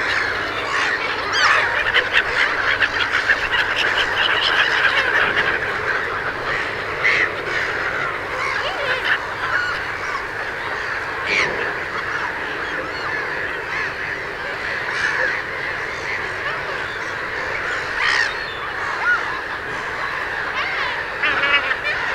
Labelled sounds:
Lesser Black-backed Gull (Larus fuscus)
- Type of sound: flight call